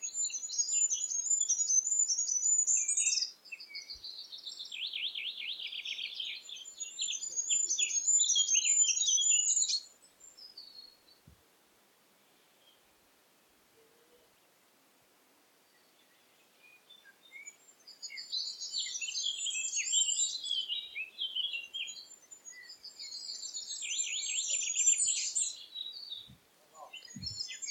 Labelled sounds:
Goldcrest (Regulus regulus)
- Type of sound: song